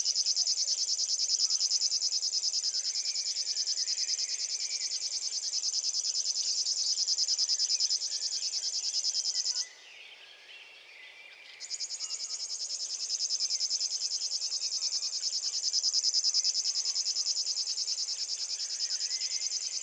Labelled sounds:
River Warbler (Locustella fluviatilis)